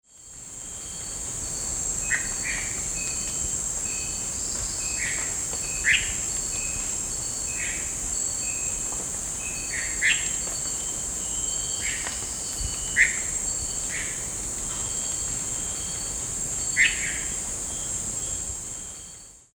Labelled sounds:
Dagua Thrush (Turdus daguae)
- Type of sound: call
- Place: Esmeraldas: Playa de Oro, village and vicinity, Río Santiago, Ecuador
- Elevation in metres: 120
- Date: 1997-04-22